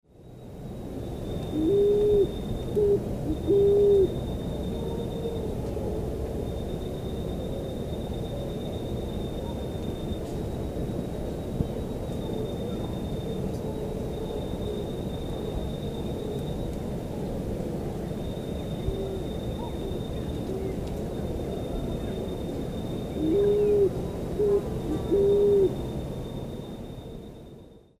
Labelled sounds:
Scaled Pigeon (Patagioenas speciosa)
- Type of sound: song
- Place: Canápolis, Minas Gerais, Brazil
- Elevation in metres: 750
- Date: 2015-06-09 08:30